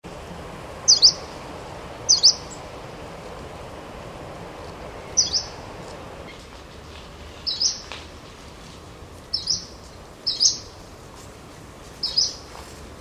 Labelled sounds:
Hume's Leaf Warbler (Phylloscopus humei)
- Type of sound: call
- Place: Quinto di Treviso, Provincia di Treviso, Veneto, Italy
- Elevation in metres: 20
- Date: 2015-12-08 12:47